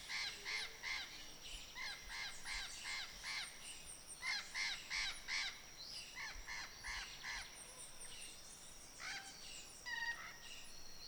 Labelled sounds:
Orange-winged Amazon (Amazona amazonica)